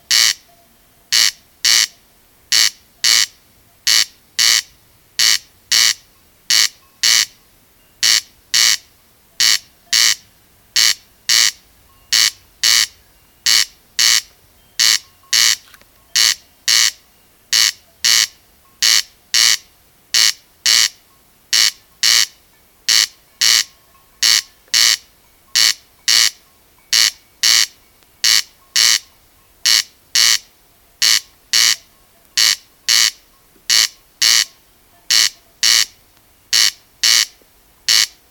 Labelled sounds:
Corn Crake (Crex crex)
- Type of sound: song